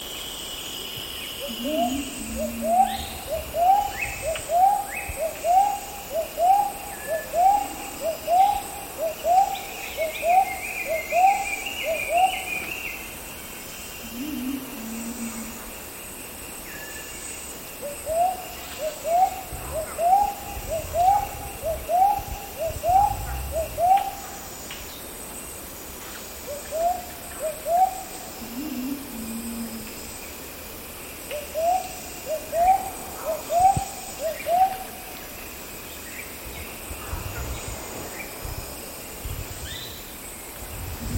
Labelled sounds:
Sultan's Cuckoo-Dove (Macropygia doreya)
- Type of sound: song
- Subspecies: doreya
- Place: Tangguh, West Papua, Indonesia
- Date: 2002-03-24 17:15